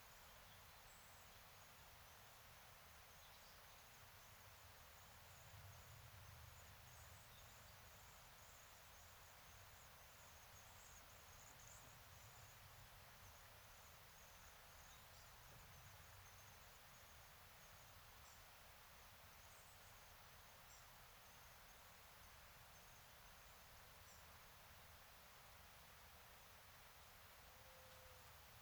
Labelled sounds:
White-rumped Swift (Apus caffer)